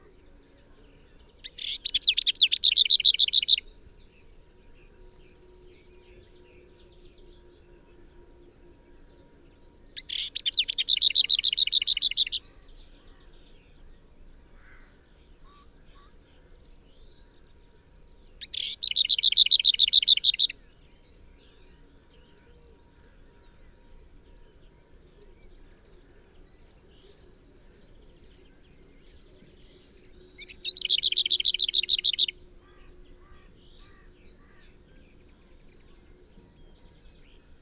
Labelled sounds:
Lesser Whitethroat (Curruca curruca)
- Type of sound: song
- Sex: male
- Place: Ryedale District (near Helperthorpe), North Yorkshire, England, United Kingdom
- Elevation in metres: 80
- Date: 2014-04-26 06:13